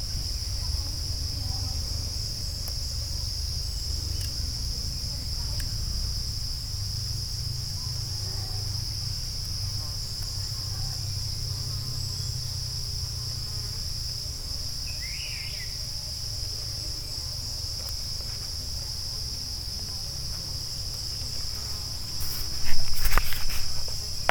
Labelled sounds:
Philippine Pygmy Woodpecker (Yungipicus maculatus)
- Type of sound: call